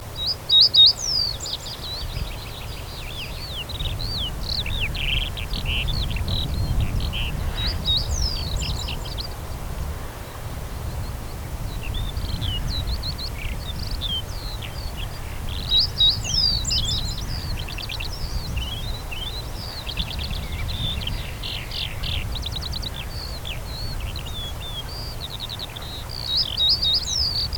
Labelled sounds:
Common Reed Bunting (Emberiza schoeniclus)
- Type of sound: song
- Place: Falsterbo, Nabben - the tip only, Sweden
- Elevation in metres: 2
- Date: 2010-05-20 06:42